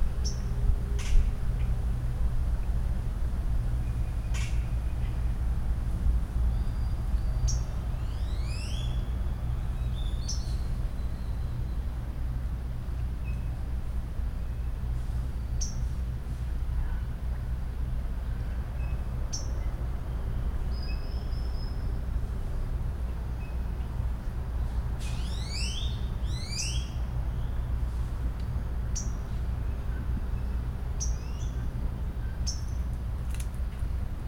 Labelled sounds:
Northern Waterthrush (Parkesia noveboracensis)
- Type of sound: song